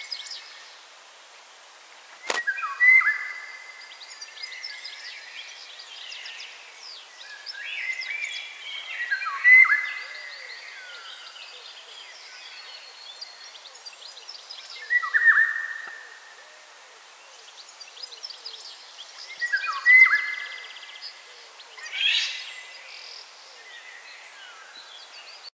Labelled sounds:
Eurasian Golden Oriole (Oriolus oriolus)
- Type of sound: song